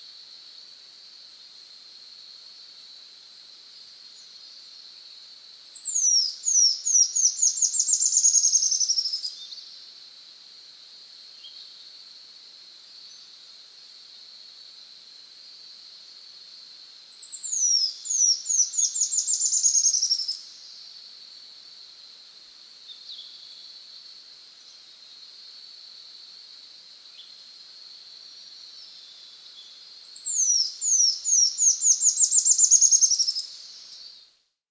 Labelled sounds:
Montane Woodcreeper (Lepidocolaptes lacrymiger)
- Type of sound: song